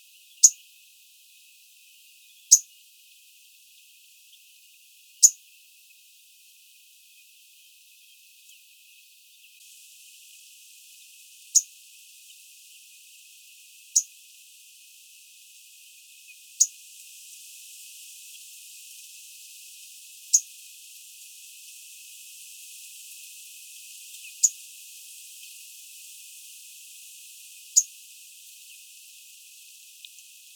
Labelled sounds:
Savi's Warbler (Locustella luscinioides)
- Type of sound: call